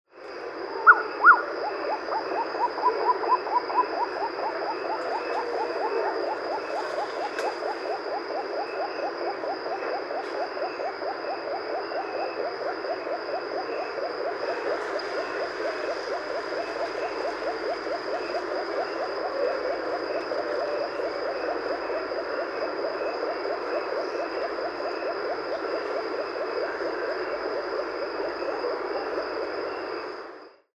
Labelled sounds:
Freckled Nightjar (Caprimulgus tristigma)
- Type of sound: song
- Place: Negash lodge, Ethiopia
- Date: 2015-12-20 19:00